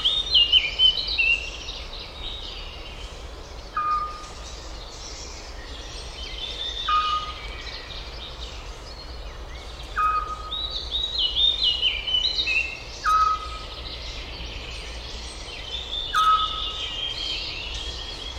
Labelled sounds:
Eurasian Scops Owl (Otus scops)
- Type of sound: song